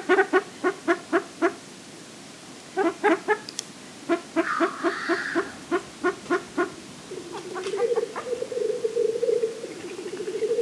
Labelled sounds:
Black Grouse (Lyrurus tetrix)
- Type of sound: song